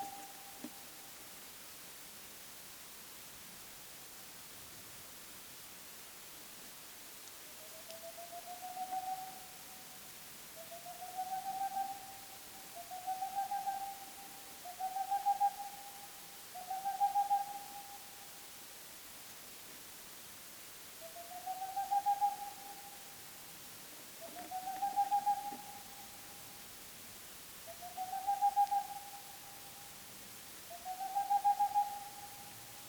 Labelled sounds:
Boreal Owl (Aegolius funereus)